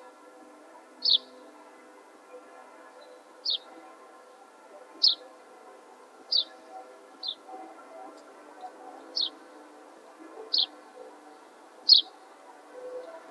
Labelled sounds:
House Sparrow (Passer domesticus)